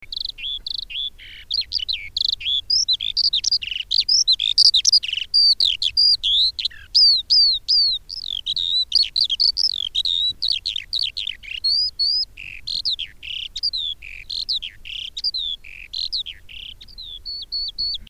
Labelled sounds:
Eurasian Skylark (Alauda arvensis)
- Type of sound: song
- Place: F65 - VIELLE-AURE, Granges de Grascoueou, France
- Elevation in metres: 1400
- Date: 2010-06-14 09:00